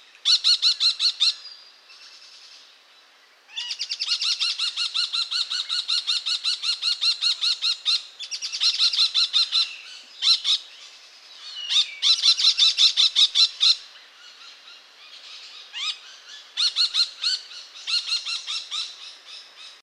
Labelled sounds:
Blue-winged Parakeet (Psittacula columboides)
- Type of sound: call